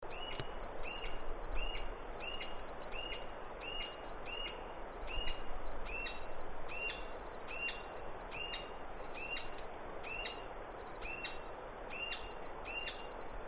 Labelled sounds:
Bluish-fronted Jacamar (Galbula cyanescens)
- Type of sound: call
- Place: Manu Learning Center, Madre de Dios, Peru
- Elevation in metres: 500
- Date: 2011-06-05 11:19
- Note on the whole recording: extended repetitious call sequence - never builds up into the big cascade